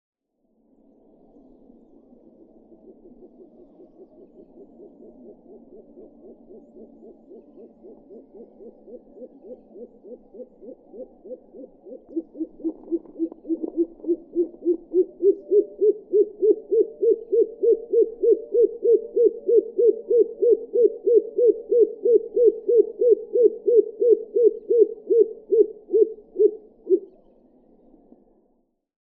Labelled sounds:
Speckled Pigeon (Columba guinea)
- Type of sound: song
- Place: Tongo Hills, Upper East, Ghana
- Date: 2022-03-15 06:00